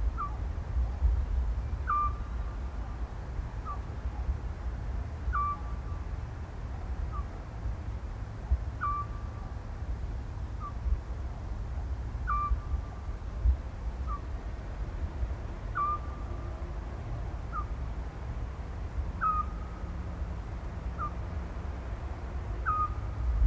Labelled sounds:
Cyprus Scops Owl (Otus cyprius)
- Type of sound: song